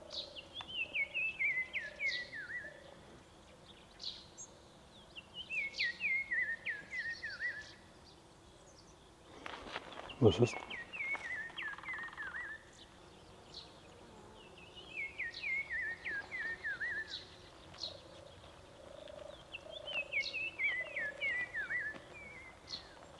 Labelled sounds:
Black-crowned Tchagra (Tchagra senegalus)
- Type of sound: song
- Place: Sidi Yahya Zaer, Morocco
- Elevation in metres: 280
- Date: 2022-06-02 07:30
- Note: Pausen zwischen den Strophen herausgeschnitten